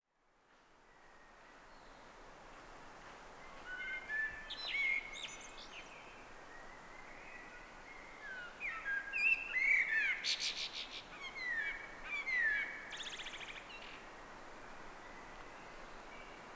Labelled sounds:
Common Blackbird (Turdus merula)
- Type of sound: song
- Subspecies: azorensis
- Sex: male
- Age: adult
- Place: Nossa Senhora dos Remédios (near Faial da Terra), Povoação, Azores, Portugal
- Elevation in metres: 500
- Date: 2023-05-02 17:00
- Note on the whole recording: T.m. azorensis Endemic subspecies of the Azores